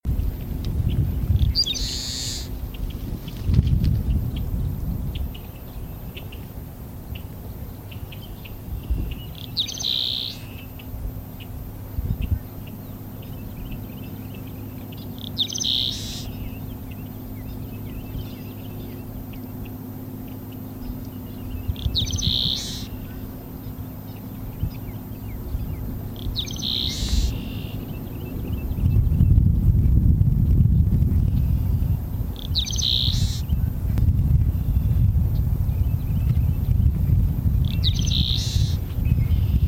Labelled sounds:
Seaside Sparrow (Ammospiza maritima)
- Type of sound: song
- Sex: male
- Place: Gardiner County Park, Suffolk, New York, United States
- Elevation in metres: 0
- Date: 2015-05-02 08:30
- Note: Bird singing 2-3 feet off the ground in a small line of phragmites along a saltmarsh creek. I was perhaps 20 yards from the bird at the time of the recording. No playback was used. No editing other than short sections of loud noise in foreground removed